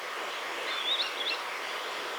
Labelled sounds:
Green Sandpiper (Tringa ochropus)
- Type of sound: flight call, migration call, nocturnal flight call
- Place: Montpellier, Hérault, Occitanie, France
- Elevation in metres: 70
- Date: 2017-08-19 03:30